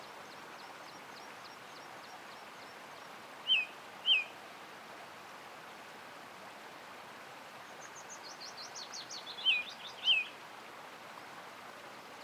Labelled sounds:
Ring Ouzel (Turdus torquatus)
- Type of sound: song
- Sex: male
- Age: adult
- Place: Great Britain, Highland Council, Scotland, United Kingdom
- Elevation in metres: 950
- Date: 2021-05-29 20:30